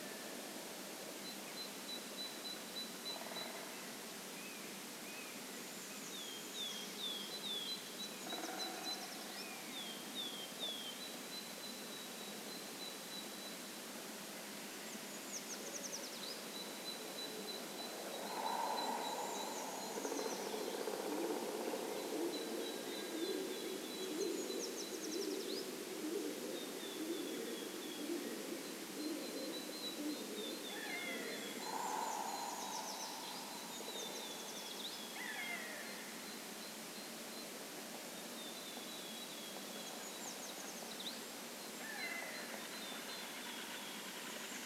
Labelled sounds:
Stock Dove (Columba oenas)